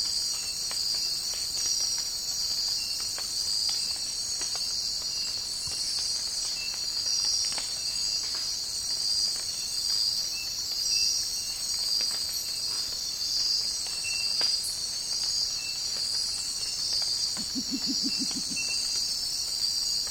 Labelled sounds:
Spectacled Owl (Pulsatrix perspicillata)